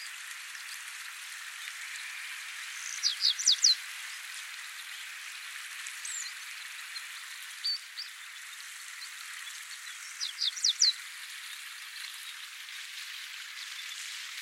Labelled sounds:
Cinnamon-breasted Bunting (Emberiza tahapisi)
- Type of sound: song
- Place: Debre Libanos area, Ethiopia
- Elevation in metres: 2400
- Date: 2018-11-25 12:00